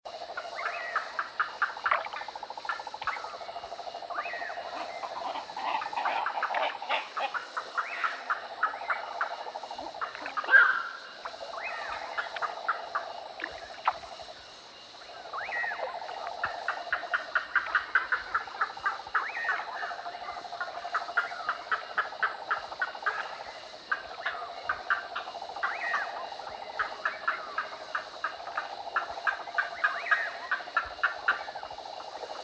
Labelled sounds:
Black-crowned Night Heron (Nycticorax nycticorax)
- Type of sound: alarm call, call, flight call
- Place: Rio Pixaim, Poconé, Mato Grosso, Brazil
- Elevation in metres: 115
- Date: 2004-07-09 18:01
- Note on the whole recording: DCB 476-11c